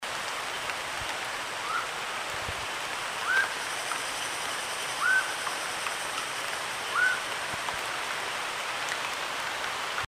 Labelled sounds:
Whitehead's Trogon (Harpactes whiteheadi)
- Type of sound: song
- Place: Mount Kinabalu, Sabah, Borneo, Malaysia
- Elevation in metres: 3600
- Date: 2008-07-04